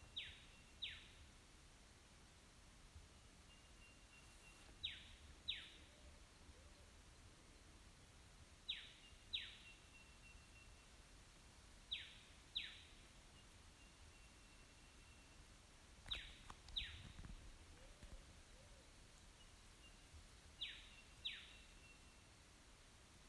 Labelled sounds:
Eastern Yellow Robin (Eopsaltria australis)
- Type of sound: song